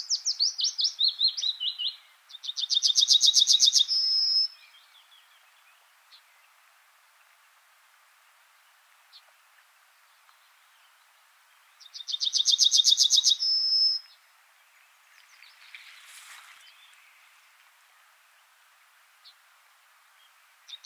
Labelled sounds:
Yellowhammer (Emberiza citrinella)
- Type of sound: song